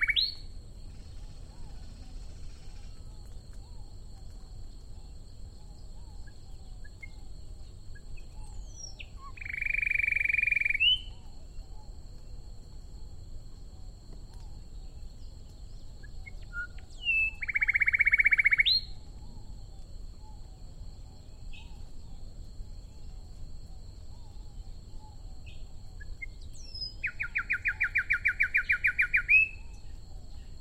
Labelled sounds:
Banded Wren (Thryophilus pleurostictus)
- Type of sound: song